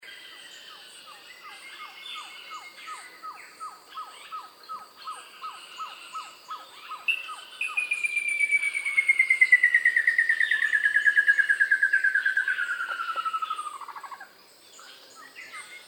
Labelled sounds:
Slaty Bristlefront (Merulaxis ater)
- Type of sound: call, song
- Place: Ubatuba, SP. Folha Seca, Brazil
- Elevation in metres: 10
- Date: 2003-08-25 06:27